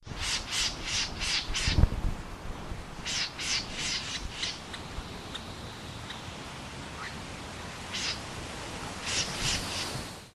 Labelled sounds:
White-naped Honeyeater (Melithreptus lunatus)
- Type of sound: call
- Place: Chiltern Road, Ingleside, New South Wales, Australia
- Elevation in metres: 140
- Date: 2014-07-19 16:30